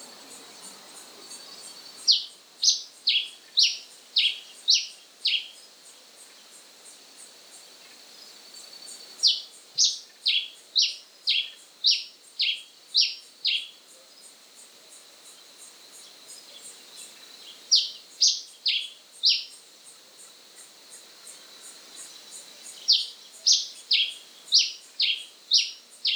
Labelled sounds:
Red Pileated Finch (Coryphospingus cucullatus)
- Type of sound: dawn song
- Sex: male
- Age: adult
- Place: Campo Mourão, estado do Paraná., Brazil
- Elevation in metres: 500
- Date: 2021-02-09 06:30